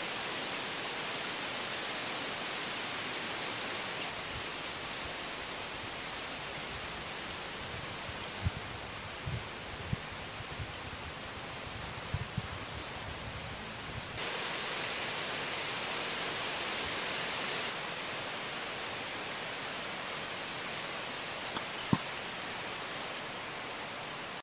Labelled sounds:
Hazel Grouse (Tetrastes bonasia)
- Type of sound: call